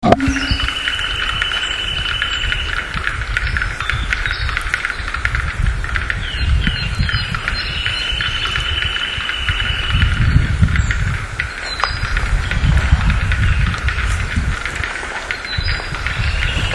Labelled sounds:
Black-billed Capercaillie (Tetrao urogalloides)
- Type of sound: km east of Ulaan Bator ? lekking
- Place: 200 km east of Ulaan Bator, Mongolia
- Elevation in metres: 200
- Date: 2012-05-10
- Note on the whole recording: 200 km east of Ulaan Bator